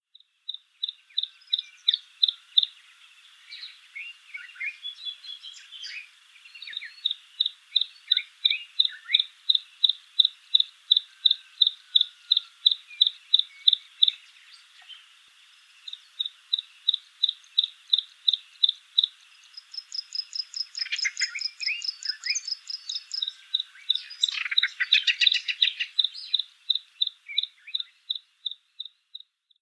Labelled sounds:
Neddicky (Cisticola fulvicapilla)
- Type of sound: call
- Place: City of Matlosana, Southern DC, North West, South Africa
- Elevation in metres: 1400
- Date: 2019-11-28 06:00
- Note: Calling from thick foliage